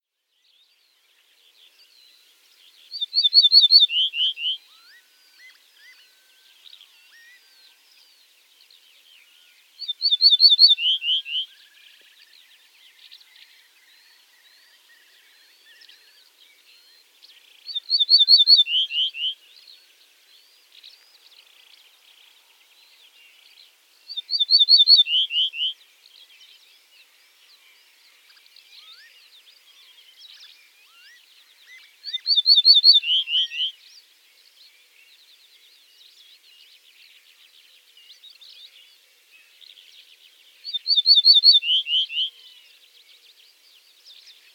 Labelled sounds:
Ortolan Bunting (Emberiza hortulana)
- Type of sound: song
- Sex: male
- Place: Riko, Virolahti, Kymenlaakso, Finland
- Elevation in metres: 10
- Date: 2020-05-14 05:40